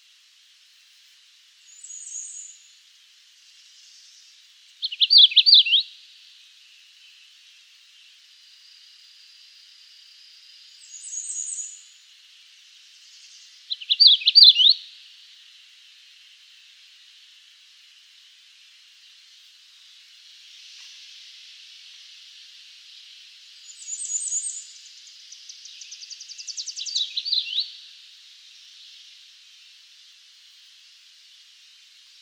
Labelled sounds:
Magnolia Warbler (Setophaga magnolia)
- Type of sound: song